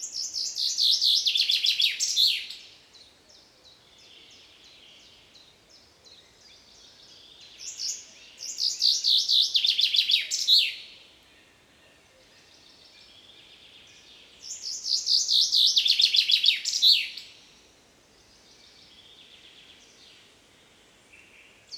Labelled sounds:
Common Chaffinch (Fringilla coelebs)
- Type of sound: song